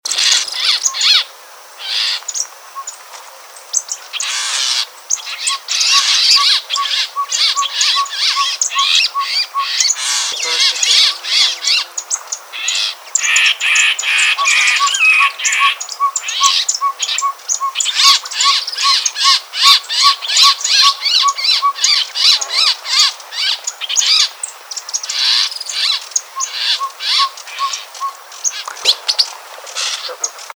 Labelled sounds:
Ferruginous Pygmy Owl (Glaucidium brasilianum)
- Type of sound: song
- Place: Lomas de Arena, Santa Cruz, Bolivia
- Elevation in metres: 420
- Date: 2007-07-02 09:00